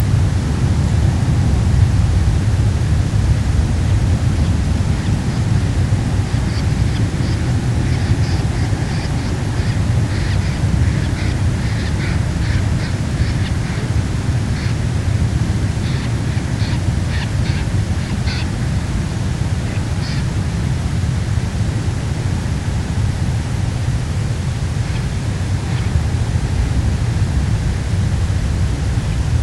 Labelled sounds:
Common Snipe (Gallinago gallinago)
- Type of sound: nocturnal flight call
- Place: Tory Island, County Donegal, County Donegal, Ireland
- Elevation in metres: 10
- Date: 2021-08-29 03:00